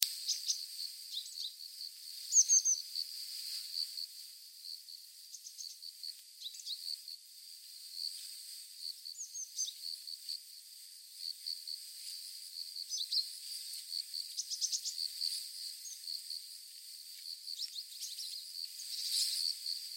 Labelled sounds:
Japanese Tit (Parus minor)
- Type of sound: call
- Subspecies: minor
- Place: Incheon, Incheon, South Korea
- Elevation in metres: 10
- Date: 2014-09-27 10:00